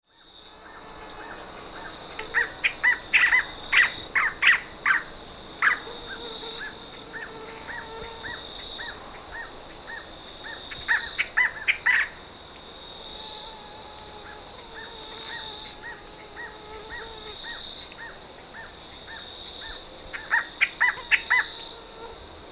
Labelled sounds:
Rio Branco Antbird (Cercomacra carbonaria)
- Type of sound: song, song by a pair
- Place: Urariquera bridge, north of Boa Vista, Brazil
- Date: 2010-11-21